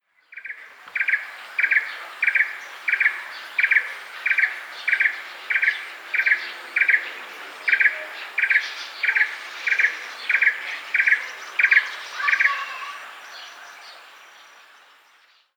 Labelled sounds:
Blue-eared Barbet (Psilopogon duvaucelii)
- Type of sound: song
- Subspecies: duvaucelii
- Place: Sabah; Sepilok, Rainforest Discovery Centre (within 1km), Malaysia
- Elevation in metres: 10
- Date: 2017-12-24 15:28